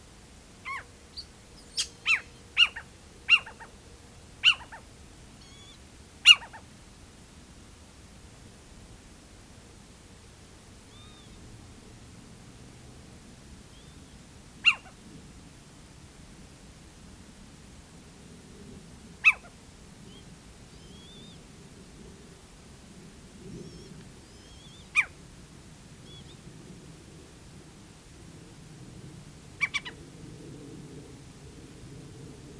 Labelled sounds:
Little Owl (Athene noctua)
- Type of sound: call
- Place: bernissart, Belgium
- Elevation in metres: 20
- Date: 2020-08-14 22:00
- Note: This recording is the same bird as XC584232 but recorded with Audiomoth (Gain Med, Sample 48KHz) for comparaison with ZOOM H5 + EM172. Not edited recording